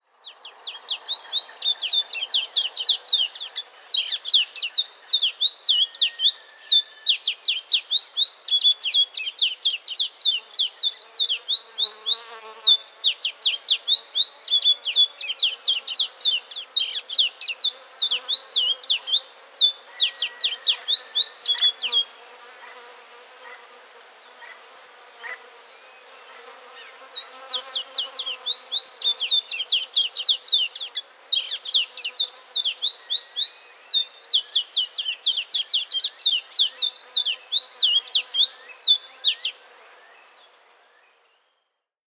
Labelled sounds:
Thick-billed Seed Finch (Sporophila funerea)
- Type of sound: song
- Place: Achiote, Colón, Panama
- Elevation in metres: 10
- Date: 2019-02-12 17:00
- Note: same ind. as XC456630